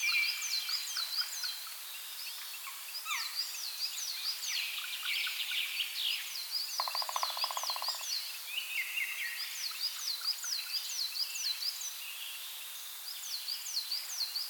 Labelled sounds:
Black Woodpecker (Dryocopus martius)